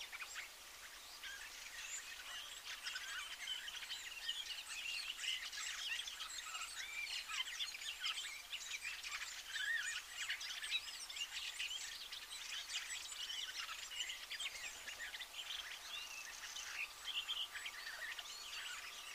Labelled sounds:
Redwing (Turdus iliacus)